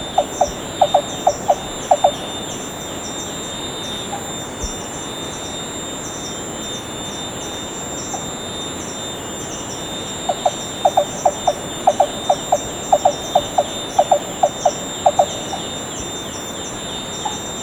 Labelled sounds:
Black-banded Barbet (Psilopogon javensis)
- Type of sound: song